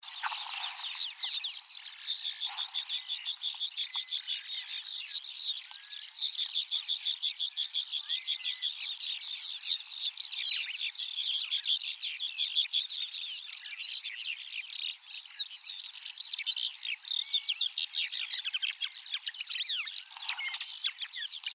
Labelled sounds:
Blyth's Pipit (Anthus godlewskii)
- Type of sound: call, song
- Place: Dzhidinsky District, Buryatia, Russian Federation
- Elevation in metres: 600
- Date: 2019-05-28 17:30